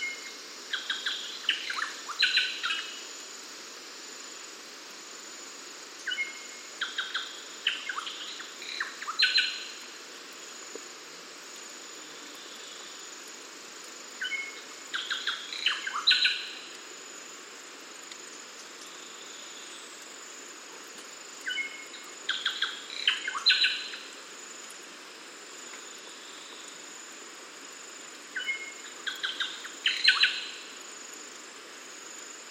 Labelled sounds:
Hair-crested Drongo (Dicrurus hottentottus)
- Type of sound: song